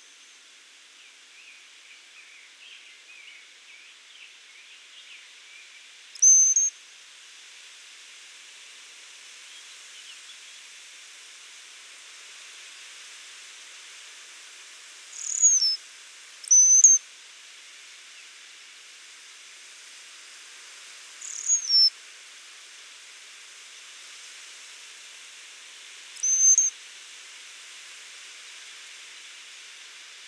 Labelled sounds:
Brown-headed Cowbird (Molothrus ater)
- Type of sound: song